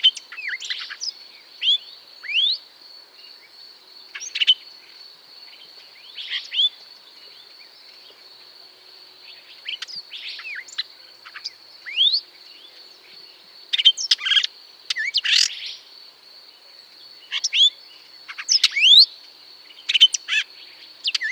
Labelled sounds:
Hooded Oriole (Icterus cucullatus)
- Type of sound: dawn song